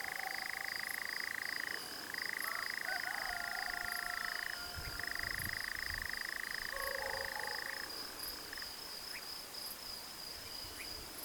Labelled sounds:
European Nightjar (Caprimulgus europaeus)